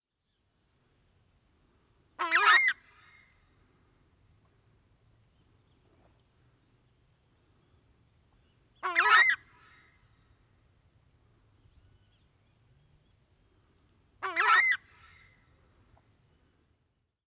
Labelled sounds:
Southern Screamer (Chauna torquata)
- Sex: female, male
- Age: adult
- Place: Laureles, Departamento de Tacuarembó, Uruguay
- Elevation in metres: 140
- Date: 2021-04-16 09:30